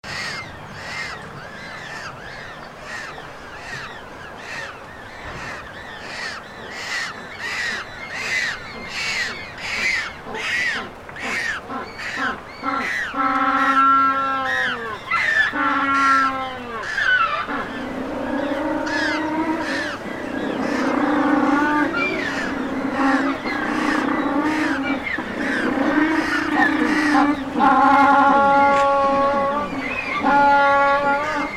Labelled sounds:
African Penguin (Spheniscus demersus)
- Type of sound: call
- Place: Boulder's Beach, Simon's Town, South Africa
- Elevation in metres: 10
- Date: 2017-10-20 14:00
- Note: Pair in foreground, general sounds of colony behind